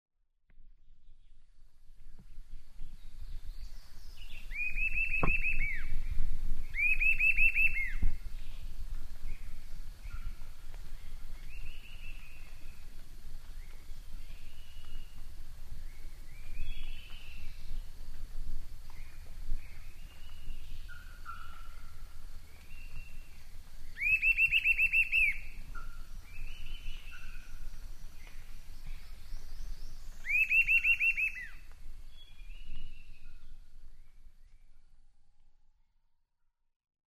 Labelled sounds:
Sibilant Sirystes (Sirystes sibilator)
- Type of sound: song
- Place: APA Capivari Monos, São Paulo, SP, Brazil
- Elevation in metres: 700
- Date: 2010-03-31 07:00